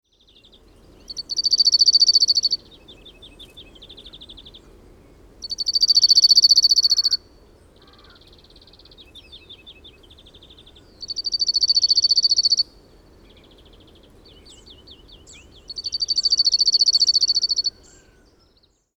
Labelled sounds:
Cirl Bunting (Emberiza cirlus)
- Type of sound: song
- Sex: male
- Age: adult
- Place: Dunas de Basoñas, Porto do Son, Galicia, Spain
- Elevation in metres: 10
- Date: 2023-04-09 13:00
- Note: Singing over a granite boulder